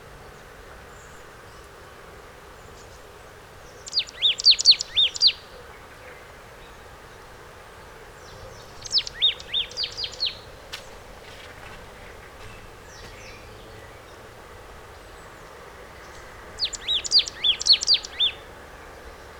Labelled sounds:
Marsh Tit (Poecile palustris)
- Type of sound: song